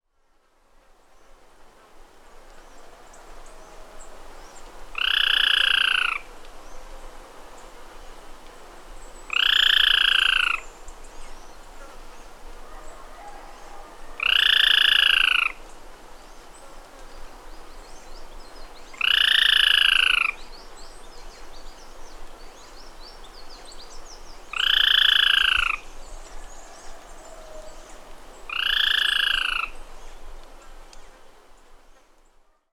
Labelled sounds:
Pale-bellied Tapaculo (Scytalopus griseicollis)
- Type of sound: song
- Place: Chingaza, Colombia
- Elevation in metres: 2500